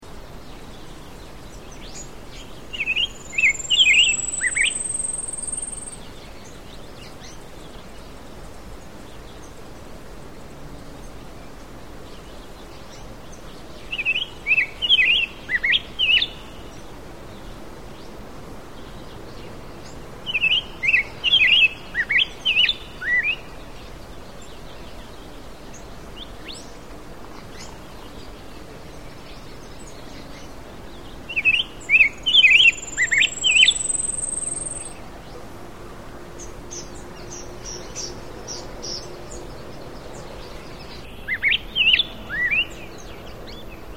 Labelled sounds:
Brown-capped Whitestart (Myioborus brunniceps)
- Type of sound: Song
- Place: Along road down to the Río Khatu; near Inquisivi, La Paz, Bolivia
- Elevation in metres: 2050
- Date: 1994-02-01 9:45